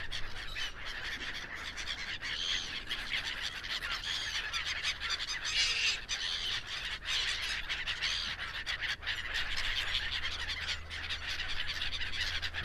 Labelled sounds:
Black-headed Gull (Chroicocephalus ridibundus)